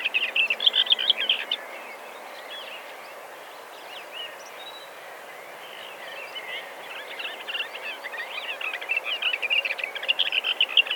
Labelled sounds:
Booted Warbler (Iduna caligata)
- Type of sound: song